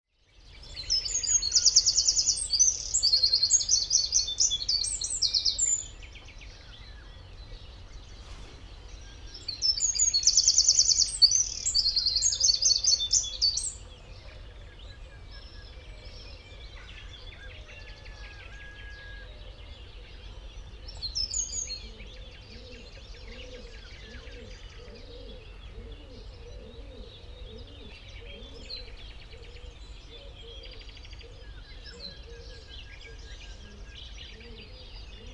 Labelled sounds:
Eurasian Wren (Troglodytes troglodytes)
- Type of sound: call
- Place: Cordes-sur-Ciel, Tarn, Occitanie, France
- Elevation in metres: 280
- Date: 2022-05-18 06:20
- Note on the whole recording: ls12 + esm aom5024